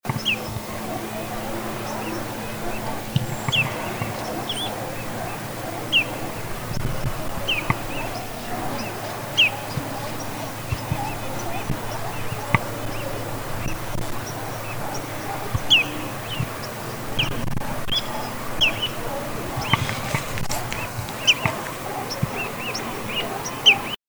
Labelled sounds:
Lesser Yellowlegs (Tringa flavipes)
- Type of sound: flight call
- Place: Rocky Point Bird Observatory, Metchosin, Vancouver Island, BC, Canada
- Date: 2012-08-16 06:07